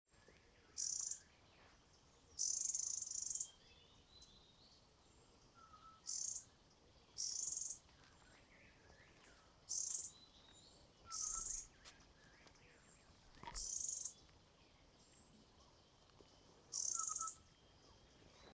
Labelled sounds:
Chestnut-crowned Warbler (Phylloscopus castaniceps)
- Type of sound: call
- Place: Lava, Darjeeling, West Bengal, India
- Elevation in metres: 2100
- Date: 2016-05-21 10:30